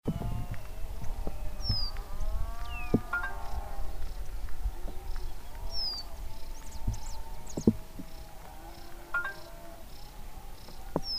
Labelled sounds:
Tawny-bellied Seedeater (Sporophila hypoxantha)
- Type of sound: song
- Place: Estancia La Elena, Ruta 62 y arroyo Saladillo, 25 km al W de Cayasta, departamento Garay, Santa Fe, Argentina
- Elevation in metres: 50
- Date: 2012-02-02